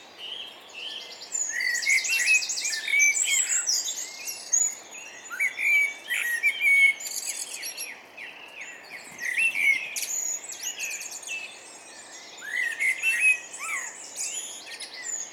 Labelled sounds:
Common Blackbird (Turdus merula)